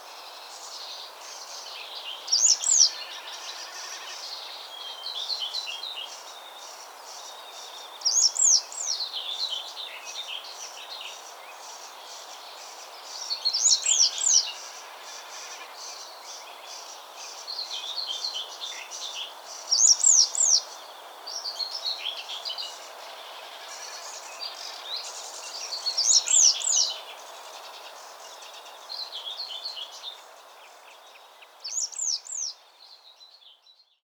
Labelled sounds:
Western Yellow Wagtail (Motacilla flava)
- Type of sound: song